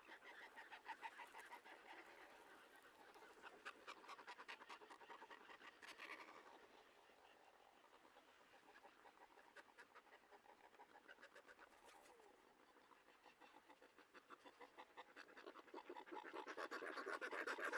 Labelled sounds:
Antarctic Petrel (Thalassoica antarctica)